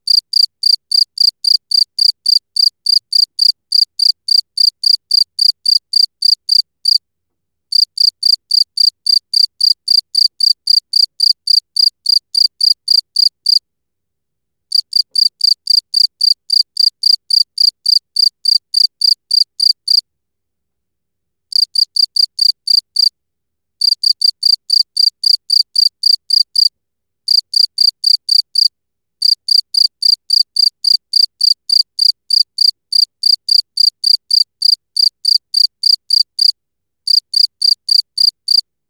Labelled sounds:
Field Cricket (Gryllus campestris)
- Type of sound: calling song